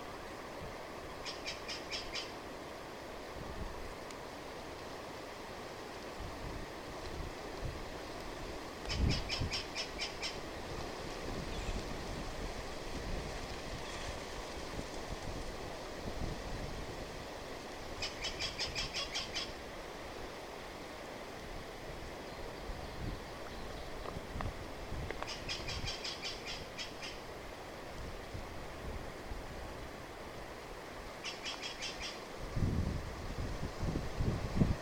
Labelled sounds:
White-streaked Honeyeater (Trichodere cockerelli)
- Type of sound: call